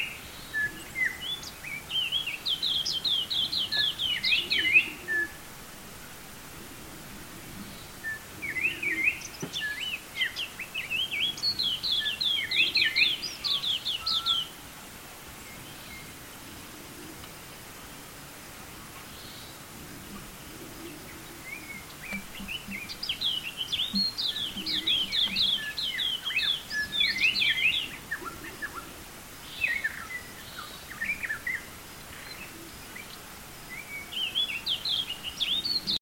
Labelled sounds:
Chorister Robin-Chat (Cossypha dichroa)
- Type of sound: mimicking other birds